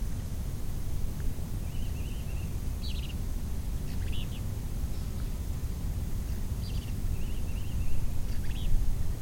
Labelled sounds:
Ashy-headed Greenlet (Hylophilus pectoralis)
- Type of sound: song
- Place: Marapanim, Para, Brazil
- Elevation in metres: 10
- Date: 2013-05-25 07:30
- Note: coastal savannah enclave